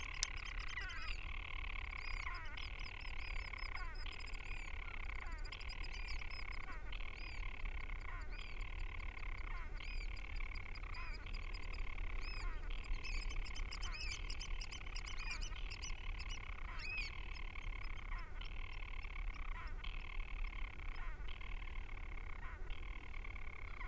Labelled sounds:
European Storm Petrel (Hydrobates pelagicus)
- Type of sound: song